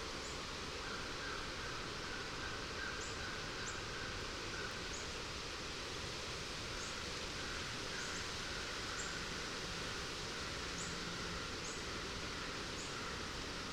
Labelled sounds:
American Crow (Corvus brachyrhynchos)
- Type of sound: call